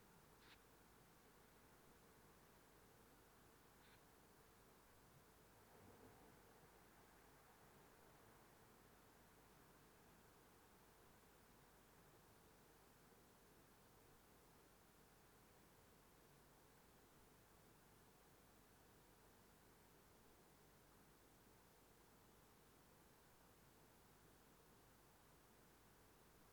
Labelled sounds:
Common Snipe (Gallinago gallinago)
- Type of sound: nocturnal flight call